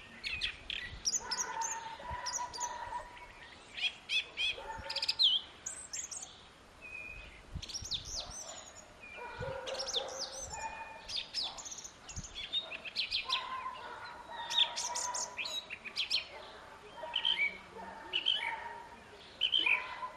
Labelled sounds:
Song Thrush (Turdus philomelos)
- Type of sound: song